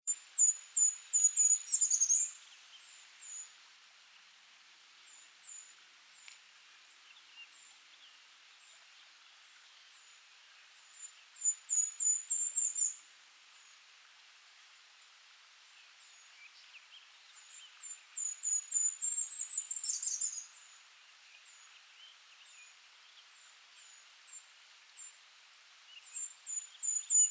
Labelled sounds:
Golden-crowned Kinglet (Regulus satrapa)
- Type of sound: song
- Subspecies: apache
- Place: Bluff Lake, San Bernardino Mountains, San Bernardino, California, United States
- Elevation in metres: 2200
- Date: 1998-05-20